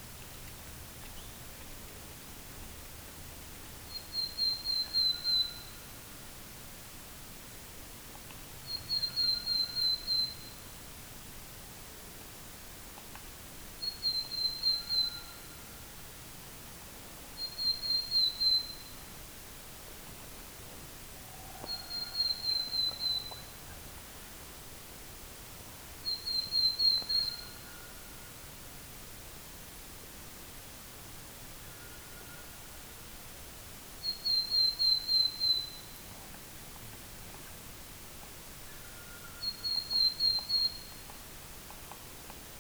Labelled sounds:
Willow Tit (Poecile montanus)
- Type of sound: song